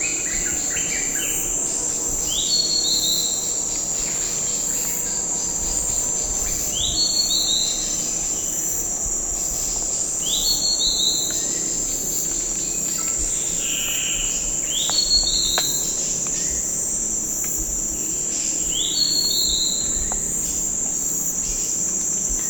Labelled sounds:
Grey-headed Canary-flycatcher (Culicicapa ceylonensis)
- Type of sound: song